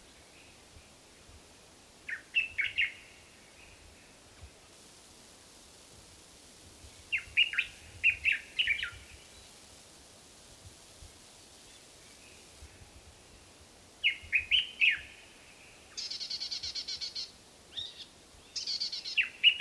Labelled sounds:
White-spectacled Bulbul (Pycnonotus xanthopygos)
- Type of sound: song